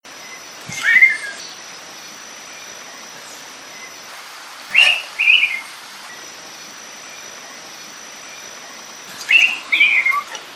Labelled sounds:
Araripe Manakin (Antilophia bokermanni)
- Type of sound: song
- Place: Arajara Park, Barbalha-CE, Ceará, Brazil
- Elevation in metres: 750
- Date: 2019-01-07 8:49